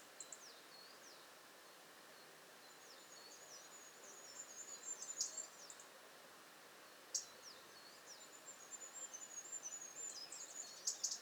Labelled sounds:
European Robin (Erithacus rubecula)
- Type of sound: call